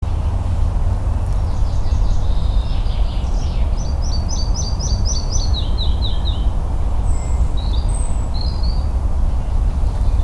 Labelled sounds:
Red-breasted Flycatcher (Ficedula parva)
- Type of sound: song
- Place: Cheboksary, gorod Cheboksary, Республика Чувашская - Чувашия, Russian Federation
- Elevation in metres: 190
- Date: 2016-05-14 10:30